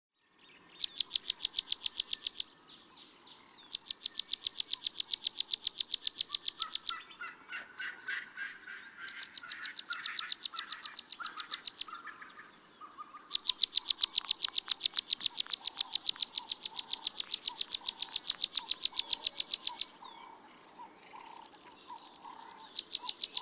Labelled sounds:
Karoo Prinia (Prinia maculosa)
- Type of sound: song
- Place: Paarl Mountain area, Paarl, Western Cape, South Africa
- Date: 2017-09-17 08:00